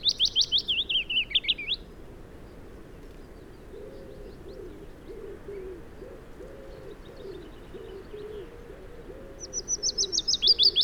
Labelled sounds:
Willow Warbler (Phylloscopus trochilus)
- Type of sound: song